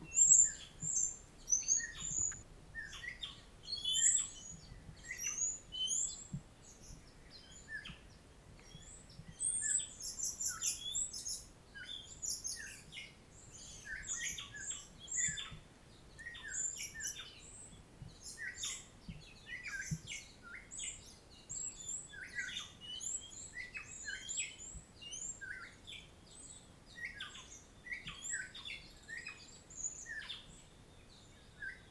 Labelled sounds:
Palm Lorikeet (Vini palmarum)
- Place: Espiritu Santo (near Nokowula), Sanma Province, Vanuatu
- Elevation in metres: 1600
- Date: 2021-08-28 9:06